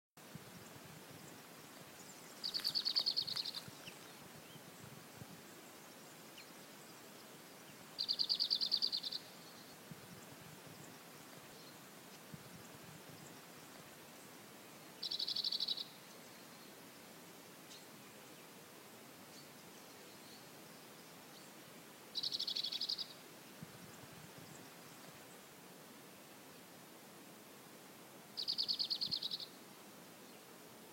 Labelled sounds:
Cirl Bunting (Emberiza cirlus)
- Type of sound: song
- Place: Conques-sur-Orbiel, Aude, Languedoc-Roussillon, France
- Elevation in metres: 130
- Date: 2014-01-04 10:00
- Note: Edge of pine woodland and scrub in dry arable farmland